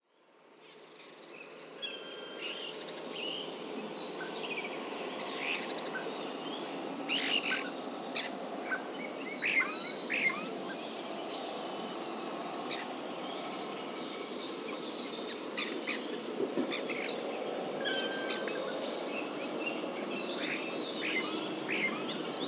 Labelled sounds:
Common Starling (Sturnus vulgaris)
- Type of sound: imitation, song
- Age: adult
- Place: Arrondissement de Vannes (near Réminiac), Morbihan, Bretagne, rue de l'Étang, France
- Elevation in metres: 90
- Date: 2024-02-12 17:38
- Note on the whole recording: With mimicry of Dryocopus martius